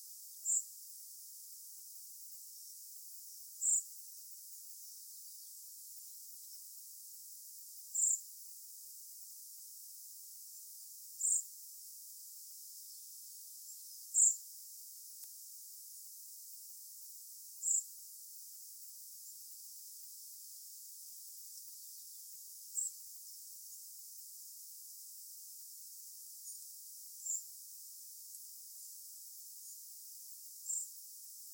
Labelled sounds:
Common Blackbird (Turdus merula)
- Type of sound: call